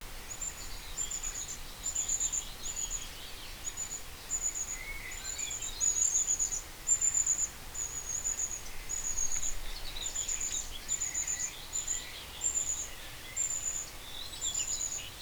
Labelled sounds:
Long-tailed Tit (Aegithalos caudatus)
- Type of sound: call
- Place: Welwyn Hatfield (near Hatfield), Hertfordshire, England, United Kingdom
- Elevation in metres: 80
- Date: 2023-06-11 07:47